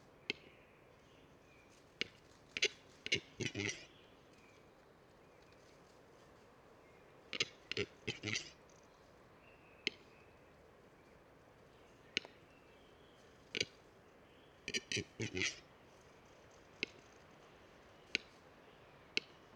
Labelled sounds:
Western Capercaillie (Tetrao urogallus)